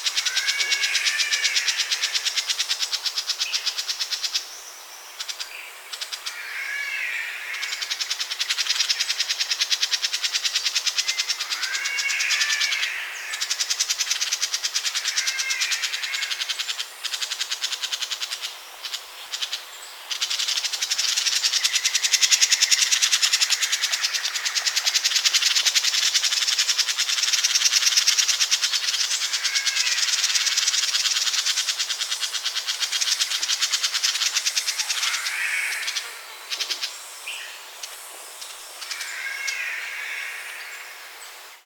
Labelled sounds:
Yellow-throated Scrubwren (Neosericornis citreogularis)
- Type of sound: alarm call